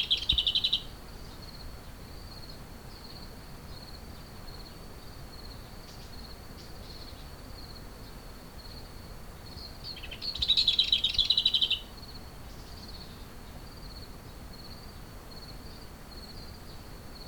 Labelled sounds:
Lesser Whitethroat (Curruca curruca)
- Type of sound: song